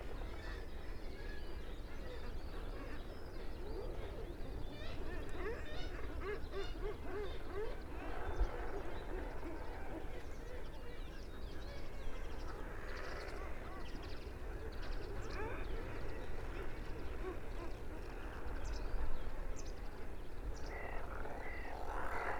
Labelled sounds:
Razorbill (Alca torda)
- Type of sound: call